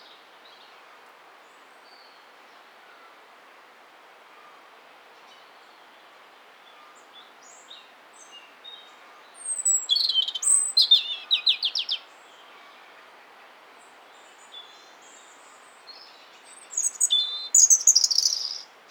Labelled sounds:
European Robin (Erithacus rubecula)
- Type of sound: song